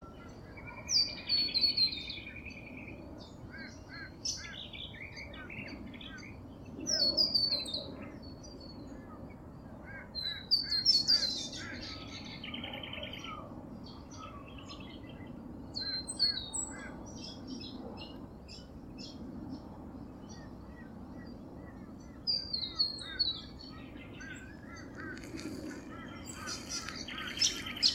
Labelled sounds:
Scarlet Myzomela (Myzomela sanguinolenta)
- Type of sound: song
- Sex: male
- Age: adult
- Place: Oxley Creek Common (near Rocklea), Brisbane City, Queensland, Australia
- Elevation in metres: 10
- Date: 2021-06-25 09:30
- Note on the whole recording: Noise reduction applied via Audacity to remove background traffic and plane noise, several species calling in background